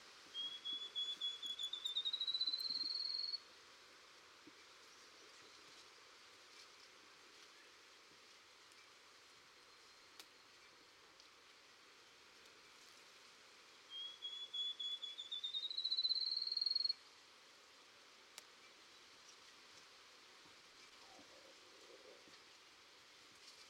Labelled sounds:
Field Sparrow (Spizella pusilla)
- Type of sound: song
- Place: Middleton Township (near Waverly), Lafayette County, Missouri, United States
- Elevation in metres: 240
- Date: 2022-06-20 10:30